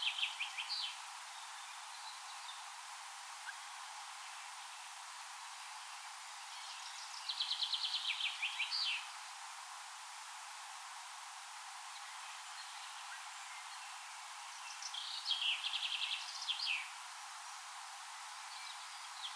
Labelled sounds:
Common Chaffinch (Fringilla coelebs)
- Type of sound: song